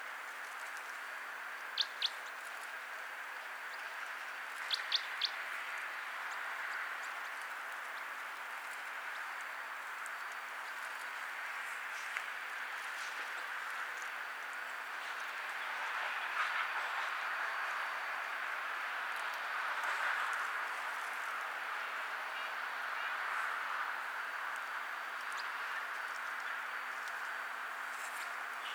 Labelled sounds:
Red Crossbill (Loxia curvirostra)
- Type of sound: call